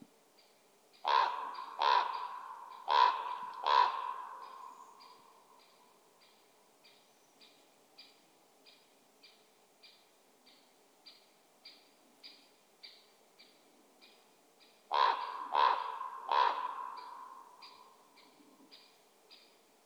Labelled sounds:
Northern Raven (Corvus corax)
- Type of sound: call, flight call
- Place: Överrödå, Umeå, Västerbottens län, Sweden
- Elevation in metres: 280
- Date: 2017-08-23 13:00